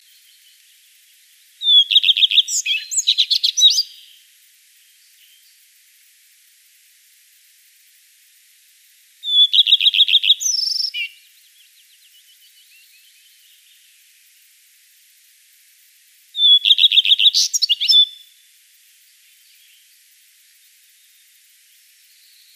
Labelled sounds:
Common Redstart (Phoenicurus phoenicurus)
- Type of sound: song
- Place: Utsjoki, Pohjois-Lappi, Lapland, Finland
- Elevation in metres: 170
- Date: 2016-06-02 09:30